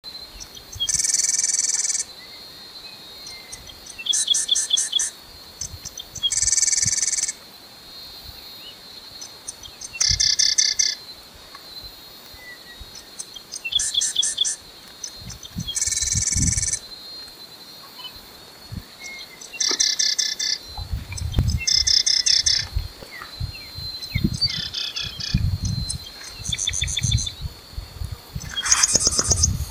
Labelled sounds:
Grass Wren (Cistothorus platensis)
- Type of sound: song
- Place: Pirenopolis. Pirineus State Park, Brazil
- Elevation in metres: 850
- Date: 2018-10-06 11:24